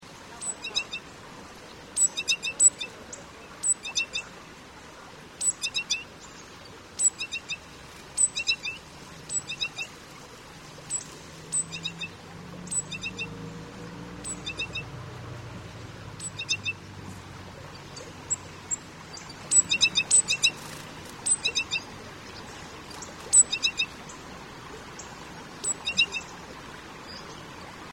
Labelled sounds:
Great Tit (Parus major)
- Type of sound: song
- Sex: male
- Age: adult
- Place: Abrera, El Baix Llobregat, Catalunya, Spain
- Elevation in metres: 100
- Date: 2021-02-20 11:00